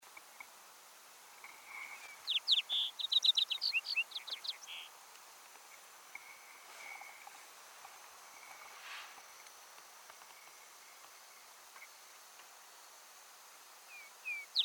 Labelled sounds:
Vesper Sparrow (Pooecetes gramineus)
- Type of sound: song
- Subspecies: confinis
- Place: Patriarch Grove, White Mountains, Mono, California, United States
- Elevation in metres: 3300
- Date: 2000-05-22 15:30